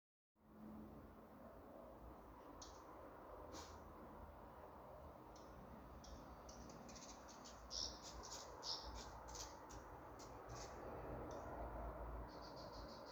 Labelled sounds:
Black Redstart (Phoenicurus ochruros)
- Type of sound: call, flight call
- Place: Six-Fours-les-Plages, Var, Provence-Alpes-Côte d'Azur, France
- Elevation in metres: 30
- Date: 2020-11-06 10:00